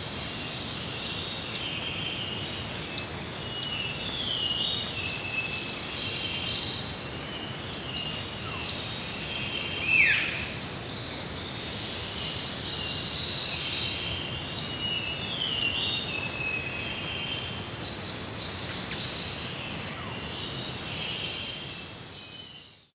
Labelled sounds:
Yellow-throated Bush Tanager (Chlorospingus flavigularis)
- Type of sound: call, song
- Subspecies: flavigularis
- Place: Morona-Santiago: w-slope Cord. de Cutucú, Ecuador
- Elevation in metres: 1400
- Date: 2002-08-24 06:20